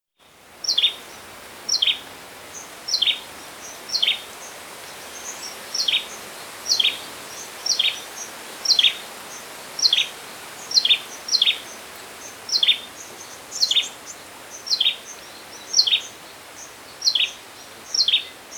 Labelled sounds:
Ashy Tailorbird (Orthotomus ruficeps)
- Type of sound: call
- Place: Pulau Ubin, Singapore
- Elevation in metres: 10
- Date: 2018-02-13 11:22
- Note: Noise reduction carried out